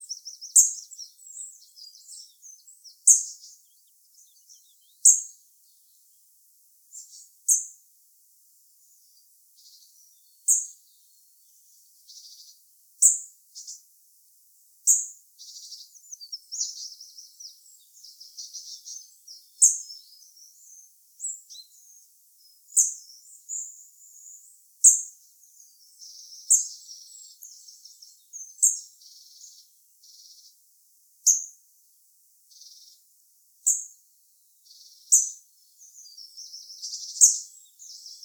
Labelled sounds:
Hawfinch (Coccothraustes coccothraustes)
- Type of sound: call
- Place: Augsburg, Siebentischwald, near Preßmarsches Gut, Germany
- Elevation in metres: 500
- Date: 2013-07-17 07:30